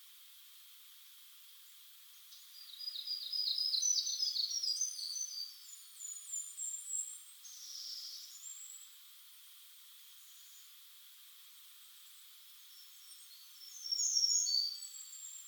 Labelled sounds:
Hermit Warbler (Setophaga occidentalis)